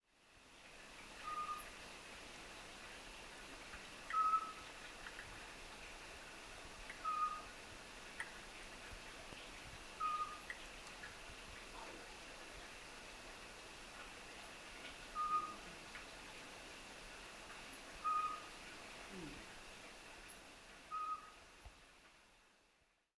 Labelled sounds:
Eurasian Scops Owl (Otus scops)
- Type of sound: call
- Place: Arrondissement de Briançon (near Saint-Crépin), Hautes-Alpes, Provence-Alpes-Côte d'Azur, France
- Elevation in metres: 1300
- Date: 2022-08-04 03:00